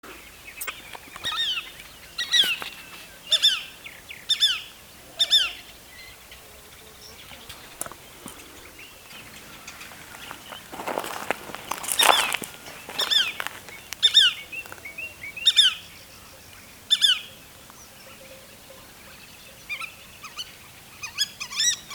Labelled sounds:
Shikra (Accipiter badius)
- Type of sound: call
- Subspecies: cenchroides
- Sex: female, male
- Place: Karaulbazar District, Bukhara Province, Uzbekistan
- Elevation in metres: 220
- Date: 2014-05-09 05:00